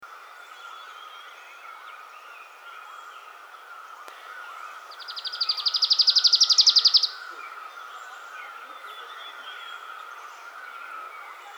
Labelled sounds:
Sikkim Treecreeper (Certhia discolor)
- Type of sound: song
- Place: Eaglenest Wildlife Sanctuary, Arunachal Pradesh, India
- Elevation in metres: 2000
- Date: 2013-04-25 05:15